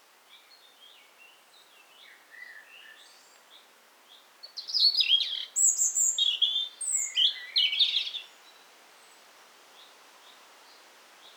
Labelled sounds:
European Robin (Erithacus rubecula)
- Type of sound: song